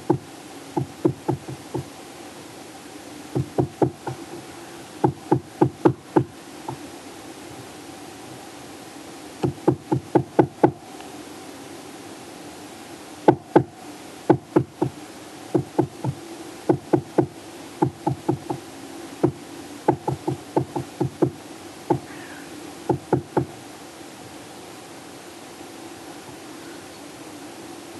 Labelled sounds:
Black Woodpecker (Dryocopus martius)
- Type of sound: drumming